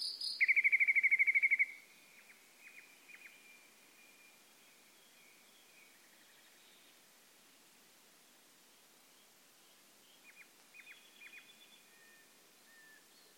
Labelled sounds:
Common Nightingale (Luscinia megarhynchos)
- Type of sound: song